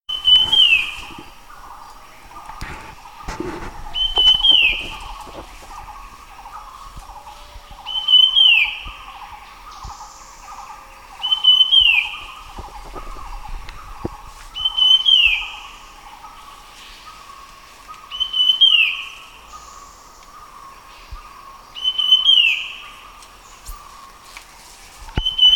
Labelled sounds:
Puff-throated Babbler (Pellorneum ruficeps)
- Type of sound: song
- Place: Khao Yai National Park, Nakhon Ratchasima, Thailand
- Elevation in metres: 750
- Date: 2018-01-21 07:30